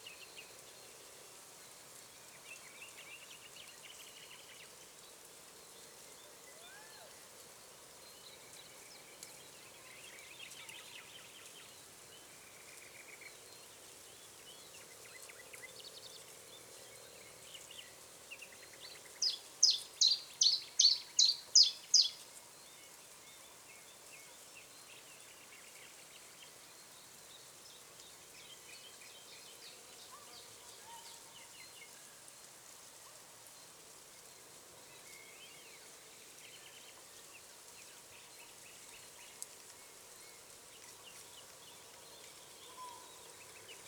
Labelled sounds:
Common Chiffchaff (Phylloscopus collybita)
- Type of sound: song